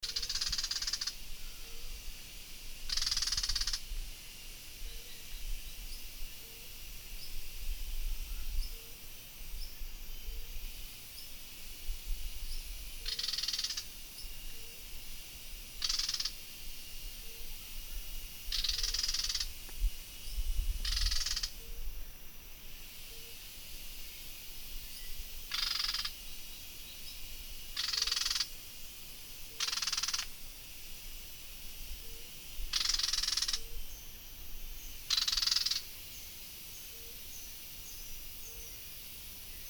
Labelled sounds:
Bay Wren (Cantorchilus nigricapillus)
- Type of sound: call
- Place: Torti, San Francisco Nature Reserve, Panama
- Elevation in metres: 320
- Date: 2017-02-09 08:26
- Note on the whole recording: Wrens were 2 to 4 m from me in brush along a creek. No modifications to recording